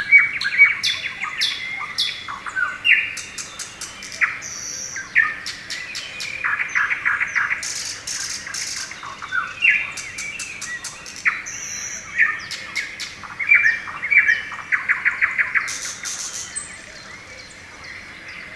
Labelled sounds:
Thrush Nightingale (Luscinia luscinia)
- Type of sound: song